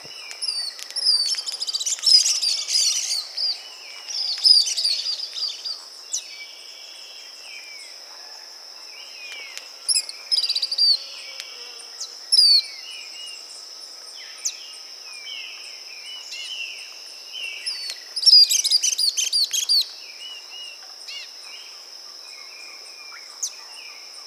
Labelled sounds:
Lemon-browed Flycatcher (Conopias cinchoneti)
- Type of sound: call
- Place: Reserva Natural La Isla Escondida, Orito, Putumayo, Colombia
- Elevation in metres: 850
- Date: 2018-12-28 09:00